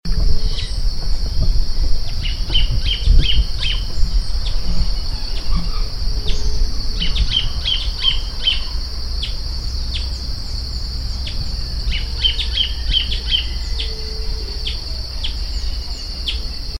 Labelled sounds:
Brazilian Tanager (Ramphocelus bresilia)
- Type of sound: call
- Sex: female
- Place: Pq. Ecologico do Guarapiranga, São Paulo, SP, Brazil
- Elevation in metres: 750
- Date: 2010-12-01 08:00